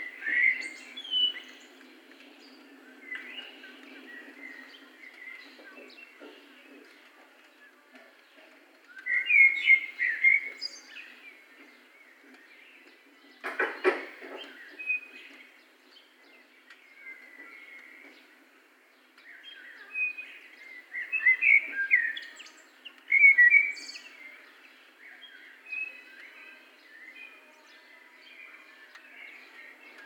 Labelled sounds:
Common Blackbird (Turdus merula)
- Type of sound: song